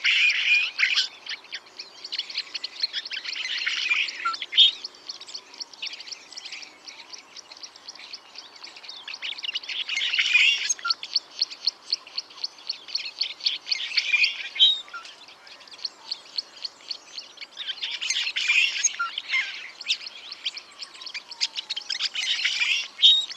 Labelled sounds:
Cape Sugarbird (Promerops cafer)
- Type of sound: song